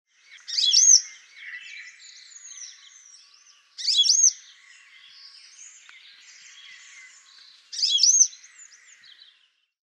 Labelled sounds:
Streaky Seedeater (Crithagra striolata)
- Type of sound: call
- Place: Harenna Forest, Ethiopia
- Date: 2015-12-12 9:00